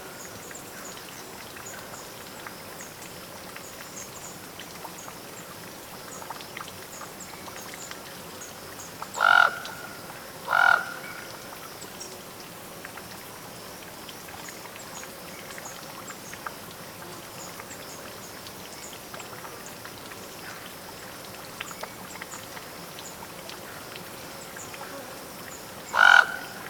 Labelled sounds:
White-necked Raven (Corvus albicollis)
- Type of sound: call